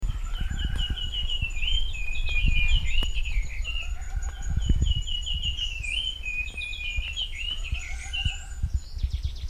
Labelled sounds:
Russet-crowned Warbler (Myiothlypis coronata)
- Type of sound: duet, song
- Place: Abra Barro Negro, Amazonas, Peru
- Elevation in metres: 3300
- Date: 2006-10-02 07:00
- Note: Id by Bob Planque and Dan Lane